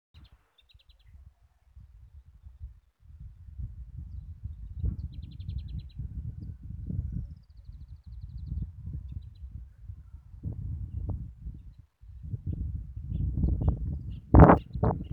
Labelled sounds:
Marico Sunbird (Cinnyris mariquensis)
- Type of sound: call
- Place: kwakilusu, oloitoktok, Kenya
- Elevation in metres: 1400
- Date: 2017-06-28 13:02
- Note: bird seen feeding on nector from mistletoe flowers